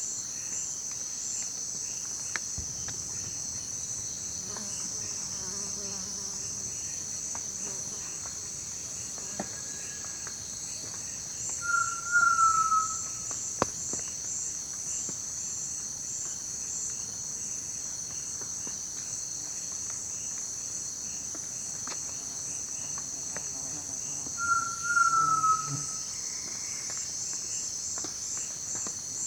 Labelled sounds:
Ochre-striped Antpitta (Grallaria dignissima)
- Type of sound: song